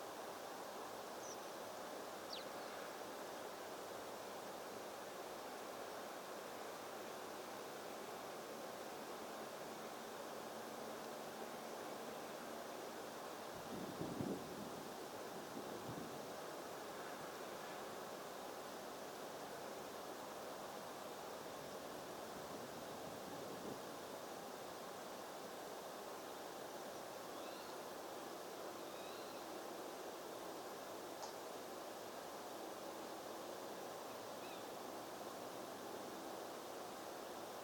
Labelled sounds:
Tawny Pipit (Anthus campestris)
- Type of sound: nocturnal flight call